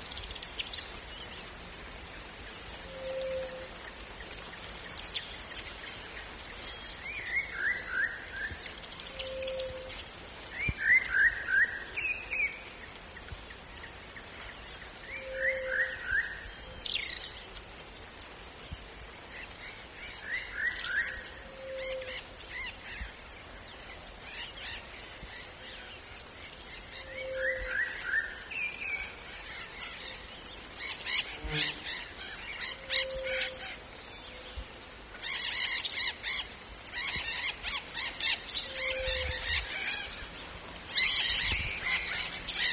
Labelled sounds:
Sulphury Flycatcher (Tyrannopsis sulphurea)
- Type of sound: song